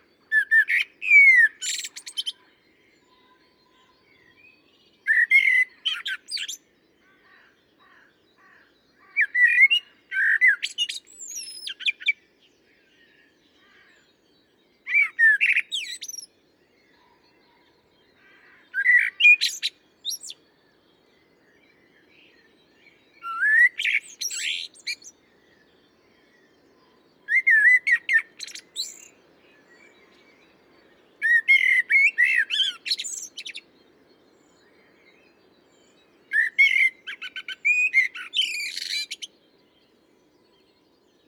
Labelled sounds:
Common Blackbird (Turdus merula)
- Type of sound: song